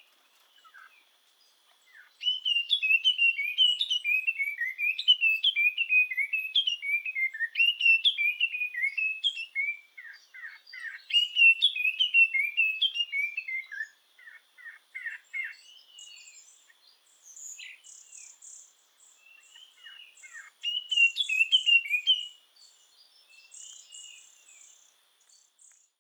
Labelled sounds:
Puff-throated Babbler (Pellorneum ruficeps)
- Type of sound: song